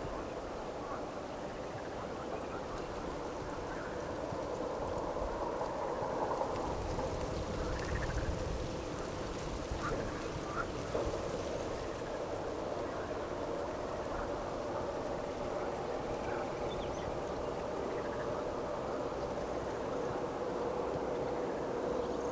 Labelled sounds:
Common Grasshopper Warbler (Locustella naevia)
- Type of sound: song